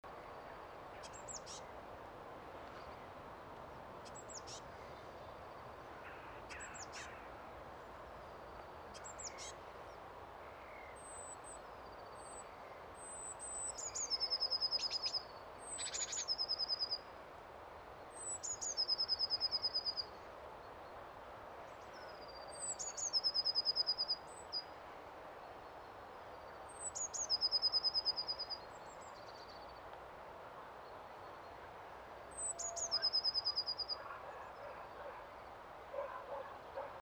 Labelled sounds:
Eurasian Blue Tit (Cyanistes caeruleus)
- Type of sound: call, song
- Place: Warszawa, Wyścigi, Poland
- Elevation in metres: 100
- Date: 2012-04-12 12:30